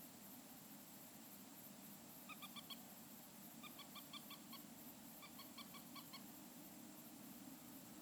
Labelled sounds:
Common Moorhen (Gallinula chloropus)
- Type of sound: nocturnal flight call
- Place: Thimbirigasyaya (near Colombo), Colombo, Western Province, Sri Lanka
- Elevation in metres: 10
- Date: 2020-04-17 23:00